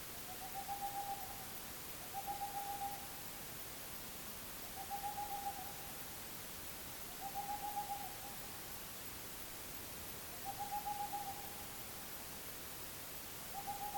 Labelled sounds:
Boreal Owl (Aegolius funereus)